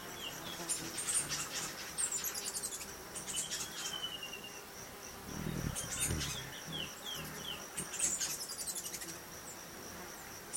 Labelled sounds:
Bronzy Hermit (Glaucis aeneus)
- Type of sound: call
- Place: Chile, South of SiksaTingni, Honduras
- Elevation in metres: 150
- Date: 2017-05-14 13:00